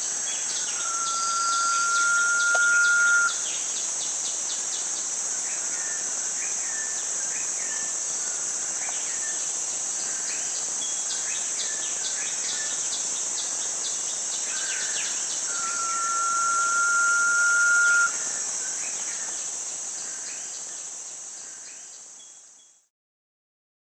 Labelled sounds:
Black-crowned Pitta (Erythropitta ussheri)
- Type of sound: song